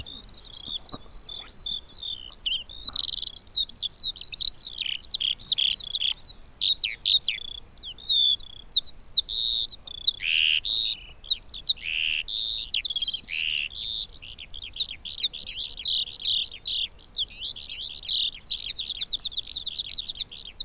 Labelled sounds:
Eurasian Skylark (Alauda arvensis)
- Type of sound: song
- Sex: male
- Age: adult
- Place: Pointe d'Aiguillon (near L'Aiguillon-la-Presqu'ile), Vendée, Pays de la Loire, France
- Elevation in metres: 0
- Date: 2022-06-10 11:30
- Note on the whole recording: Vegetated dune. Complete flight song from take-off to return on ground